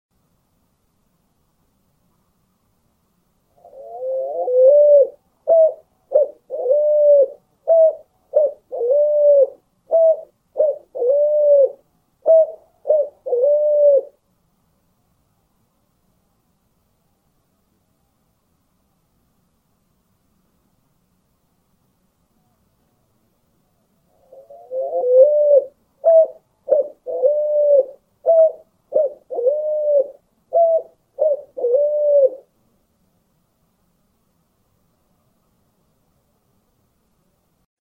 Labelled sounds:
Picazuro Pigeon (Patagioenas picazuro)
- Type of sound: song
- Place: La Rinconada (3km al SW de Saladillo), Saladillo, Buenos Aires, Argentina
- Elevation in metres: 45
- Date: 2001-10-19